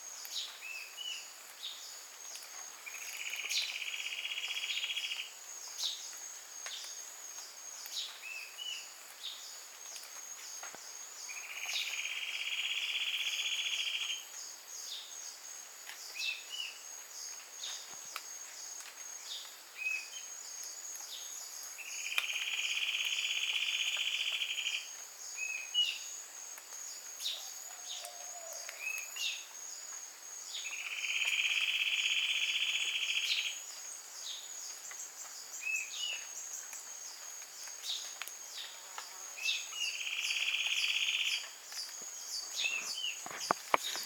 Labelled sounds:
Chestnut-belted Gnateater (Conopophaga aurita)
- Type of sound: call
- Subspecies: occidentalis
- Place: Pañacocha (near El Retiro), Shushufindi, Sucumbíos, Ecuador
- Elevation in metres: 220
- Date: 2023-06-28 09:30